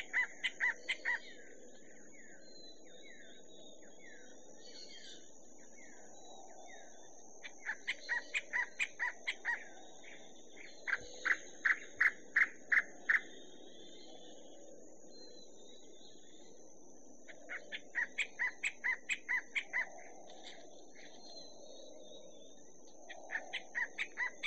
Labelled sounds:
Jet Antbird (Cercomacra nigricans)
- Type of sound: song